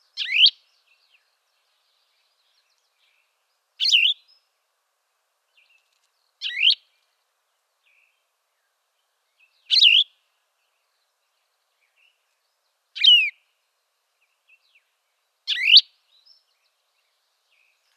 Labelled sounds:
Plumbeous Vireo (Vireo plumbeus)
- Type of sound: song